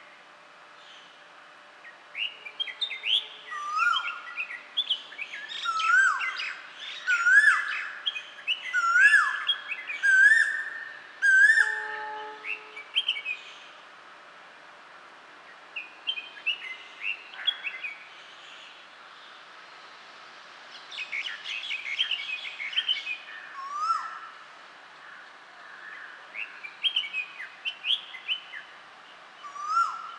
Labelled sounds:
Asian Koel (Eudynamys scolopaceus)
- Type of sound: call